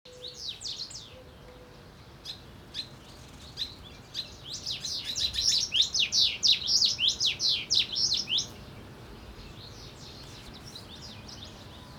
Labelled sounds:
House Bunting (Emberiza sahari)
- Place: Derb Ben Moussa-sidi Ben Slimane, Marrakesh, Morocco
- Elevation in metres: 460
- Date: 2024-02-16 08:06
- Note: Recording made using the ChirpOMatic app